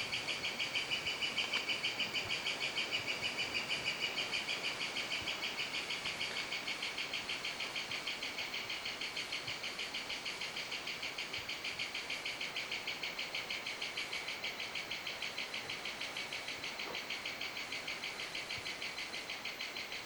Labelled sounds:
Tawny-winged Woodcreeper (Dendrocincla anabatina)
- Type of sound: song